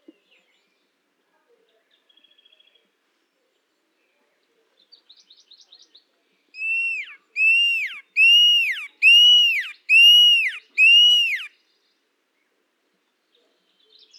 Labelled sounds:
Chinese Babax (Pterorhinus lanceolatus)
- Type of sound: song